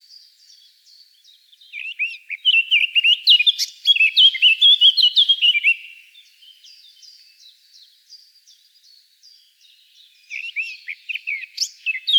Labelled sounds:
Eurasian Blackcap (Sylvia atricapilla)
- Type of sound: song
- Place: Augsburg, Siebentischwald, Siebenbrunner Quellflur, Germany
- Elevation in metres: 500
- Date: 2013-07-04 08:30